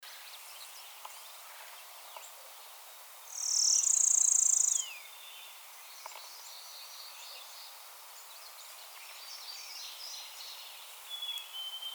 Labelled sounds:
Blue-winged Warbler (Vermivora cyanoptera)
- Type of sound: song
- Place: Elsen's Hill, DuPage County, Illinois, United States
- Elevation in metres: 240
- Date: 2016-05-23 07:33